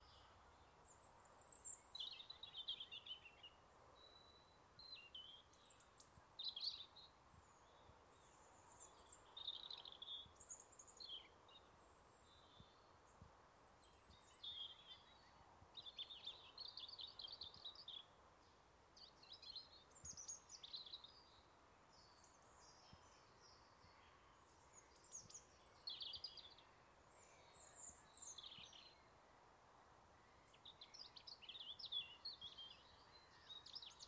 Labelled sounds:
European Robin (Erithacus rubecula)
- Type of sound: duet, song
- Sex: male
- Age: adult
- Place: Pitsford Reservoir -- Scaldwell Bay, United Kingdom
- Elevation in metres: 100
- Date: 2021-02-02 13:00